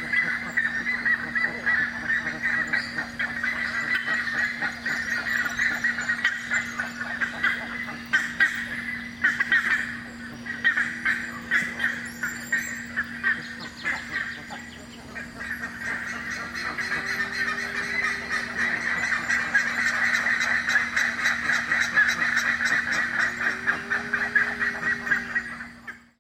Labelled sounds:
Buff-necked Ibis (Theristicus caudatus)
- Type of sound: song